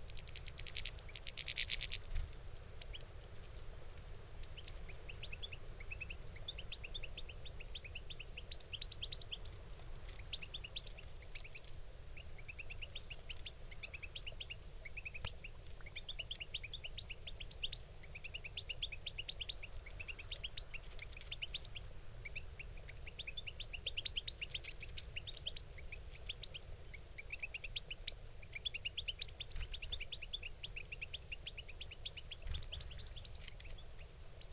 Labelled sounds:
European Goldfinch (Carduelis carduelis)